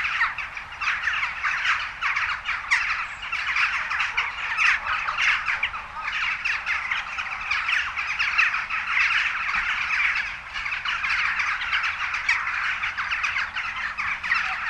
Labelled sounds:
Western Jackdaw (Coloeus monedula)
- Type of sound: call